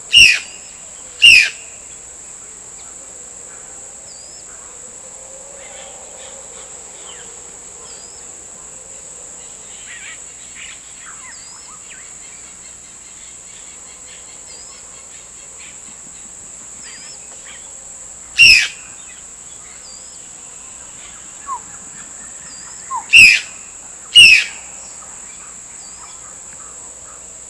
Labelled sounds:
Violaceous Jay (Cyanocorax violaceus)
- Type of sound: song